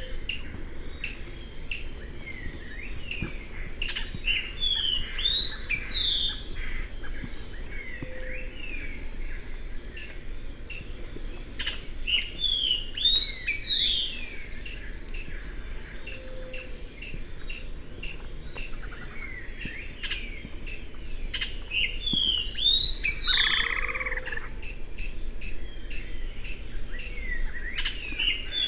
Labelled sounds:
Epaulet Oriole (Icterus cayanensis)
- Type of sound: song